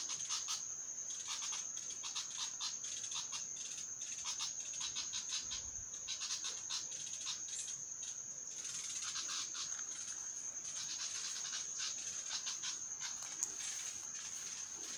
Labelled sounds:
Bay Wren (Cantorchilus nigricapillus)
- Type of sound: call